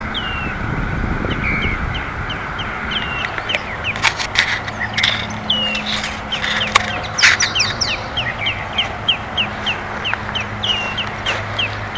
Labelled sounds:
Carib Grackle (Quiscalus lugubris)
- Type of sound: call
- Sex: male
- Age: adult
- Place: Jiménez, Lara, Venezuela
- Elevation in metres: 700
- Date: 2011-03-17 07:30